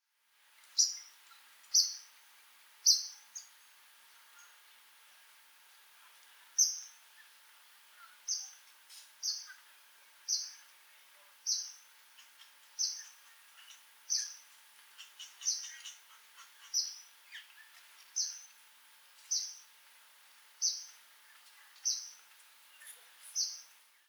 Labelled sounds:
Brown-throated Sunbird (Anthreptes malacensis)
- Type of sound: begging call
- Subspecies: malacensis
- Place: Thakhek (Mekong riveriside), Khammouane, Laos
- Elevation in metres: 140
- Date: 2021-07-09 15:30
- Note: Juv. begging, fed by ad